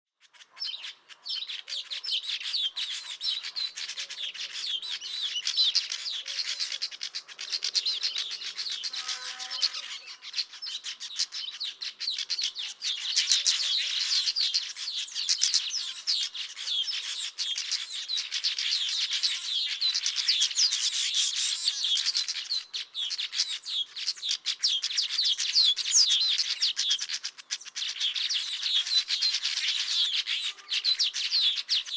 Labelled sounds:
Cape Weaver (Ploceus capensis)
- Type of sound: call
- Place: Calvinia, Northern Cape, South Africa
- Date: 2017-09-21 17:30